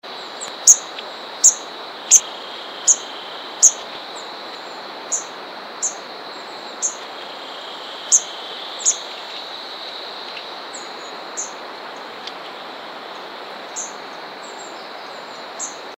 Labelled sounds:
Grey-sided Bush Warbler (Cettia brunnifrons)
- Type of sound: alarm call, call
- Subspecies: brunnifrons
- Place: Wangdue Valley, Bhutan
- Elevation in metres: 1800
- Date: 2012-11-03 11:00